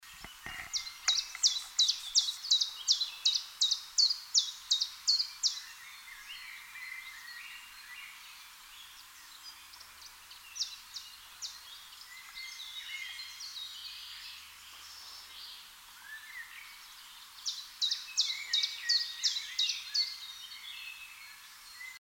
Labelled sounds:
Common Chiffchaff (Phylloscopus collybita)
- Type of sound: song
- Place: Haspelmoor, Oberbayern, Bayern, Germany
- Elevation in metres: 550
- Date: 2017-05-06 09:30